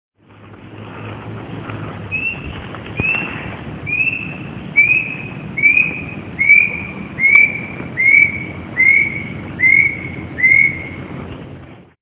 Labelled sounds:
Rusty-breasted Cuckoo (Cacomantis sepulcralis)
- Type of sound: song
- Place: Jogging track-Cangar, East Java, Indonesia
- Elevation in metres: 1650
- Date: 2013-08-13 09:13